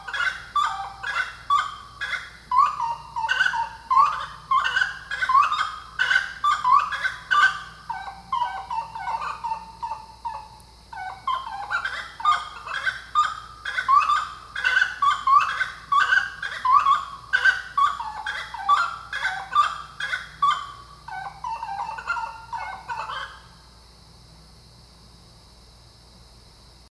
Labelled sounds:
Grey-cowled Wood Rail (Aramides cajaneus)